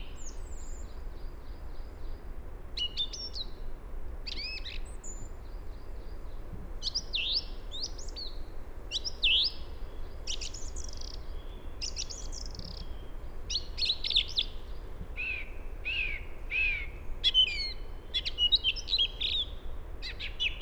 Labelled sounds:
Song Thrush (Turdus philomelos)
- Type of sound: song